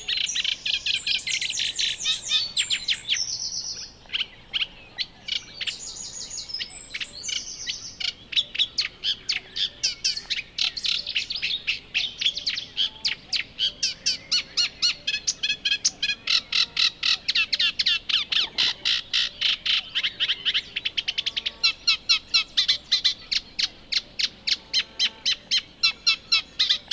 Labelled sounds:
Eurasian Reed Warbler (Acrocephalus scirpaceus)
- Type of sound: song